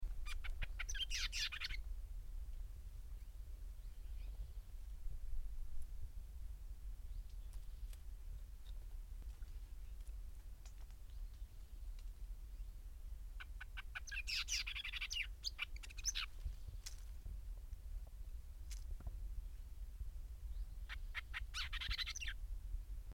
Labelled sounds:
Socorro Wren (Troglodytes sissonii)
- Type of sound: song
- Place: Isla Socorro -- Volcán Everman, Mexico
- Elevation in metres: 950
- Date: 2024-02-08 12:00